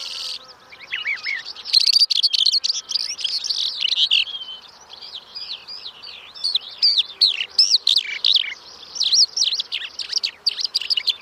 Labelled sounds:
Calandra Lark (Melanocorypha calandra)
- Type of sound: song